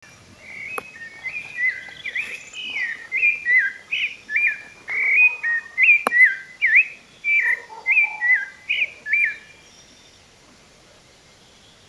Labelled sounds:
Rufous-bellied Thrush (Turdus rufiventris)
- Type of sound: song
- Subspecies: rufiventris
- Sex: male
- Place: Pelotas, Pelotas, Rio Grande do Sul, Brazil
- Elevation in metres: 10
- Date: 2015-10-07 05:00